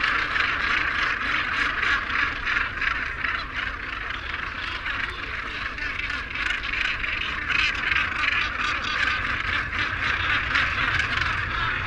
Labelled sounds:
Northern Gannet (Morus bassanus)